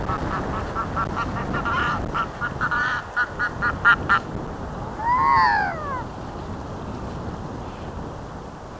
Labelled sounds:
Red-throated Loon (Gavia stellata)
- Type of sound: call
- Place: Eastern Region, Iceland
- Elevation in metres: 10
- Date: 2018-08-02 20:00